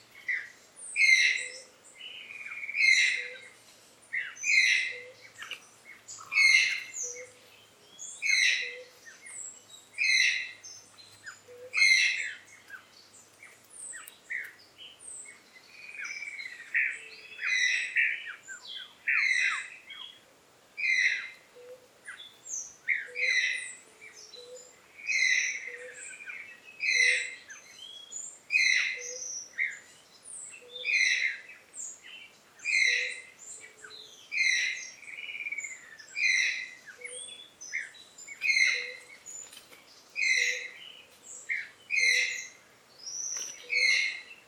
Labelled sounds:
Channel-billed Toucan (Ramphastos vitellinus)
- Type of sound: call